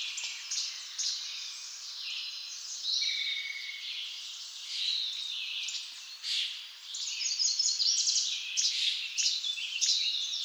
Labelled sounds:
Least Flycatcher (Empidonax minimus)